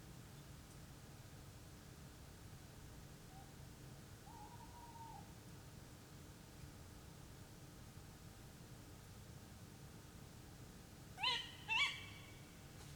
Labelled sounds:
Tawny Owl (Strix aluco)
- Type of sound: call